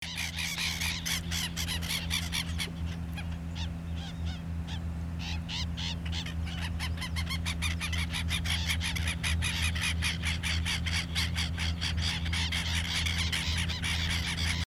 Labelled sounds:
Black-necked Stilt (Himantopus mexicanus)
- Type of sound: call
- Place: San Lorenzo, Valle, Honduras
- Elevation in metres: 20
- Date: 2012-04-28